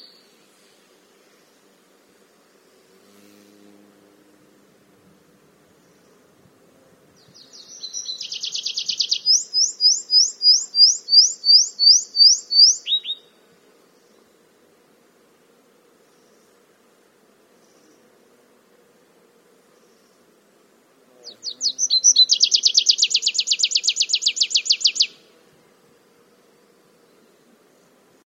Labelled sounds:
Tree Pipit (Anthus trivialis)
- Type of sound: song